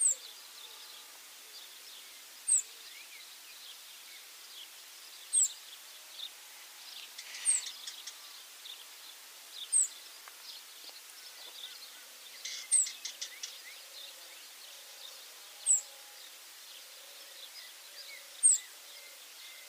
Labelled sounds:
Rock Bunting (Emberiza cia)
- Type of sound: alarm call